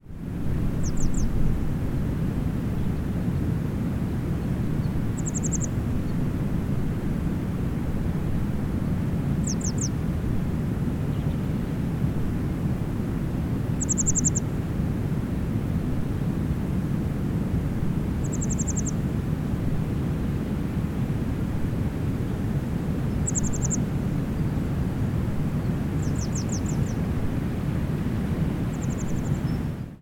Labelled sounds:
Grey Wagtail (Motacilla cinerea)
- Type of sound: song
- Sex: male
- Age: adult
- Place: Arrondissement de Corte (near Albertacce), Haute-Corse, Corsica, France
- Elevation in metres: 1700
- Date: 2022-05-14 15:30
- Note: Recorded with a ZOOM H4n and its windscreen, about 20m from the bird. Grey Wagtail on a rock near a stream